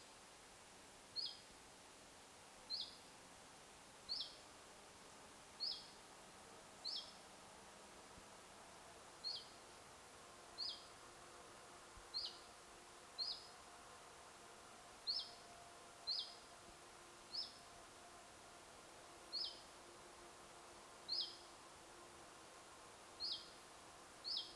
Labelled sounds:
Common Chiffchaff (Phylloscopus collybita)
- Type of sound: call